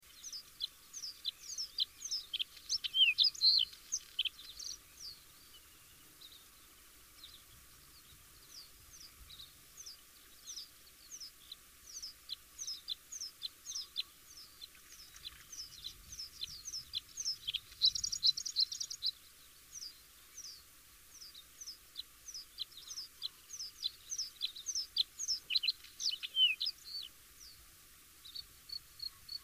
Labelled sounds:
Bluethroat (Luscinia svecica)
- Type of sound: song
- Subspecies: cyanecula
- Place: Hansag, Austria
- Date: 1978-04-25